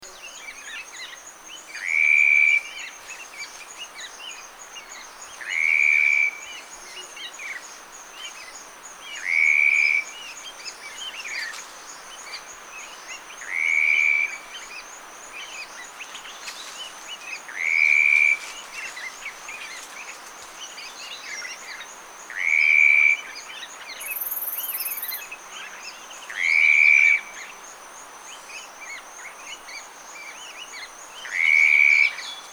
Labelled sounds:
Brubru (Nilaus afer)
- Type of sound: call
- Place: Dzalamyama, near Forest Lodge, Central Region, Malawi
- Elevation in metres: 1200
- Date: 2015-11-26 14:07